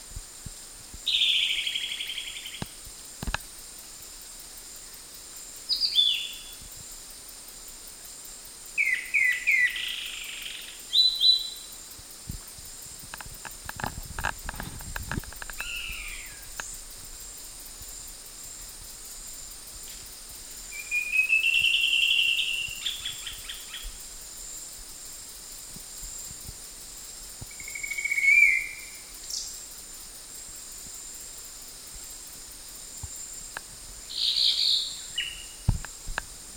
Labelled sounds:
Lawrence's Thrush (Turdus lawrencii)
- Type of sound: song